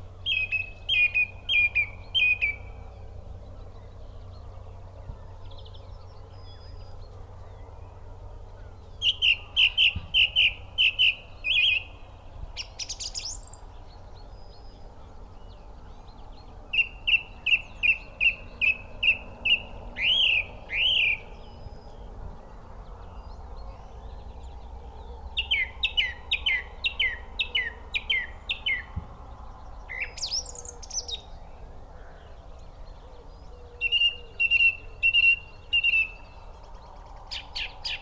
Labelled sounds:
Song Thrush (Turdus philomelos)
- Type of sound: song